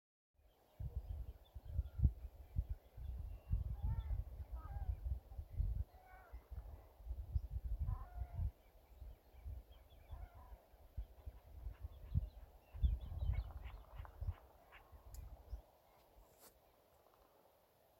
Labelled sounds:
Great Crested Grebe (Podiceps cristatus)
- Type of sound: begging call, call
- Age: adult, juvenile
- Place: Casali del Manco (near Neto di Monaco), Province of Cosenza, Calabria, Italy
- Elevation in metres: 1300
- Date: 2021-09-02 17:23